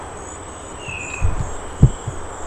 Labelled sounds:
Ocellated Woodcreeper (Xiphorhynchus ocellatus)
- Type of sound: call
- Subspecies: beauperthuysii
- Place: Manacapuru, Amazonas, Brazil
- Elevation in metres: 20
- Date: 2017-01-21 07:30